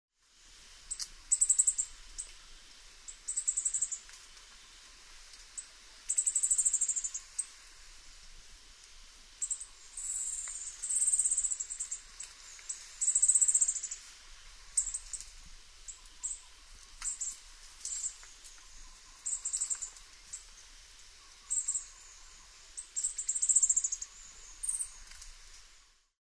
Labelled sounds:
White-throated Oxylabes (Oxylabes madagascariensis)
- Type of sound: call
- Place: Ranomafana National Park, Fianarantsoa, Madagascar
- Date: 2012-10-20 12:00